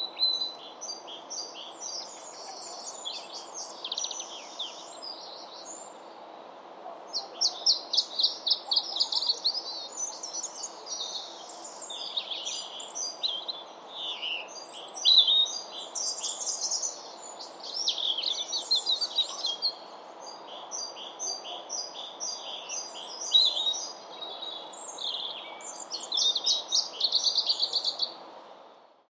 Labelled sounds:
Iberian Chiffchaff (Phylloscopus ibericus)
- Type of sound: subsong